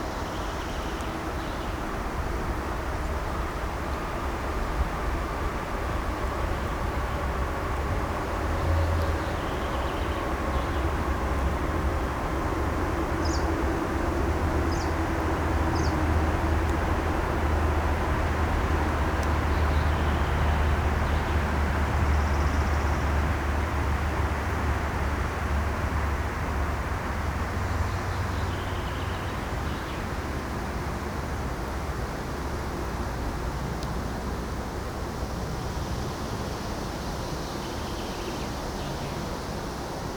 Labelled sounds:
Red-breasted Flycatcher (Ficedula parva)
- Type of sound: song